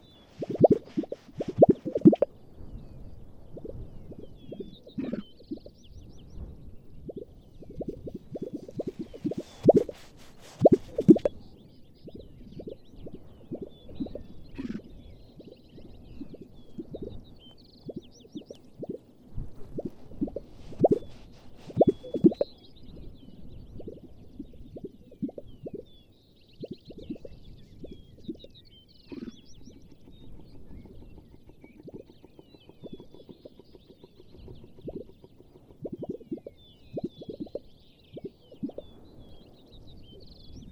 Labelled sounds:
Gunnison Grouse (Centrocercus minimus)
- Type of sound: lekking